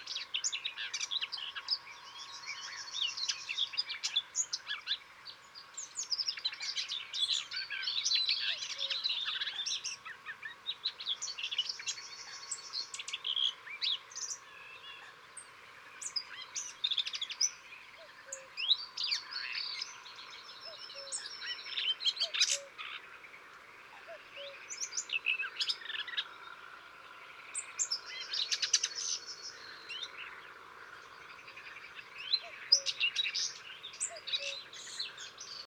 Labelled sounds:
Common Whitethroat (Curruca communis)
- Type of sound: song